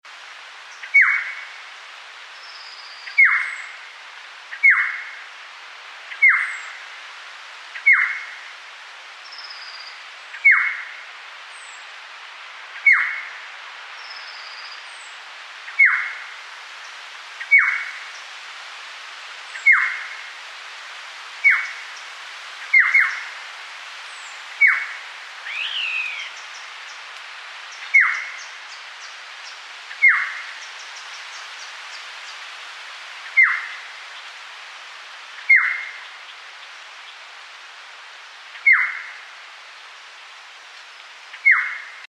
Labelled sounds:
Black-headed Oriole (Oriolus larvatus)
- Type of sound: call
- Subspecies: larvatus
- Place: Wilderness National Park, South Africa
- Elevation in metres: 30
- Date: 2010-08-23 12:30